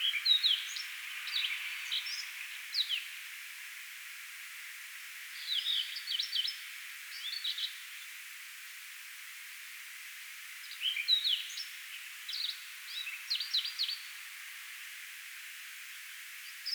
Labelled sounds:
Siberian Rubythroat (Calliope calliope)
- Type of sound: song